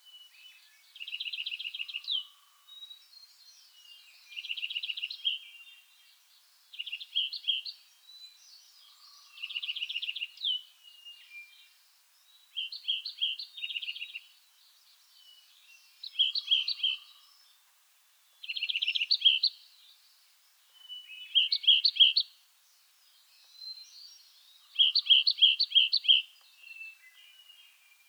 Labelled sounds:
Olive Warbler (Peucedramus taeniatus)
- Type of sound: dawn song